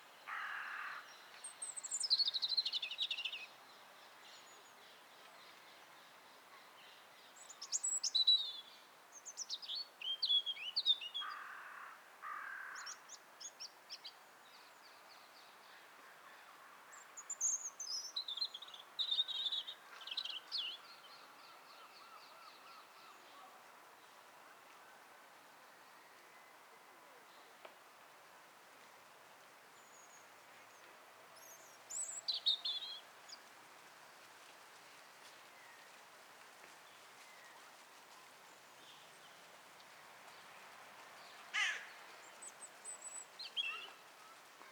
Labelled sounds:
European Robin (Erithacus rubecula)
- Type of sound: song
- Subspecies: rubecula
- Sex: male
- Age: adult
- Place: Garden of the botanical school (near Paris), Arrondissement de Paris, Île-de-France, France
- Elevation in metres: 40
- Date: 2019-12-05 12:30
- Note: Autumn song: bird singing from the top of a holly tree, in a public park. Background noises: joggers Distance: >5m Equipment: Tascam DR-100mkIII + Sennheiser ME66/K6 + Rycote Super Softie Edits: -6dB high-pass filter at 2400Hz